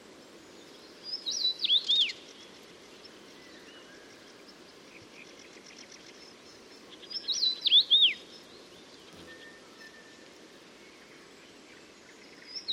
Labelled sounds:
Common Rosefinch (Carpodacus erythrinus)
- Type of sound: song